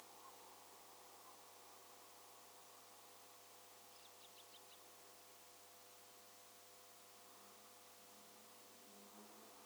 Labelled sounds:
Tawny Pipit (Anthus campestris)
- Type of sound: nocturnal flight call
- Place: Stepnoy, Sozak, South Kazakhstan Province, Kazakhstan
- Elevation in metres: 260
- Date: 2022-04-22 03:22